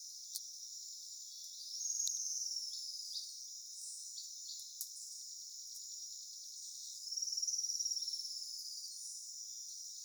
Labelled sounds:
Brown-bellied Stipplethroat (Epinecrophylla gutturalis)
- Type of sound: call, song
- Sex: male
- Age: adult
- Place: Montsinery-Tonnegrande, Arrondissement of Cayenne, French Guiana
- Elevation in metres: 40
- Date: 2023-07-30 07:00